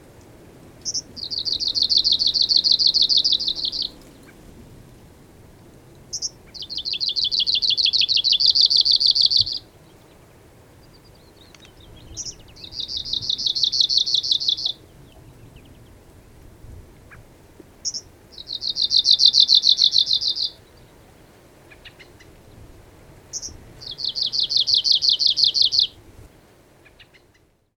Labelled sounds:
Arctic Warbler (Phylloscopus borealis)